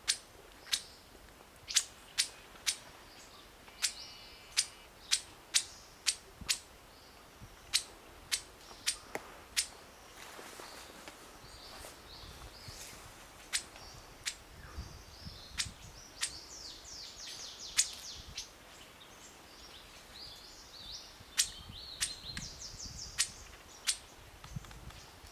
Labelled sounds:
Sao Tome Weaver (Ploceus sanctithomae)